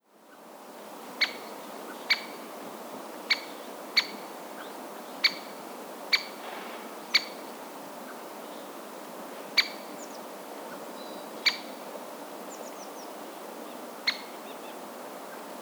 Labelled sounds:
Great Spotted Woodpecker (Dendrocopos major)
- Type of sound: call
- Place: Jerikonmäki, Kirkkonummi, Uusimaa, Finland
- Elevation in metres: 0
- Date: 2018-01-20 12:02